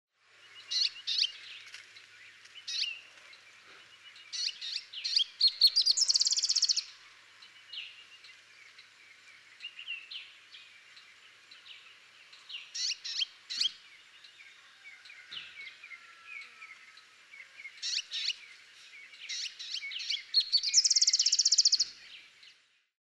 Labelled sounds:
White-bellied Sunbird (Cinnyris talatala)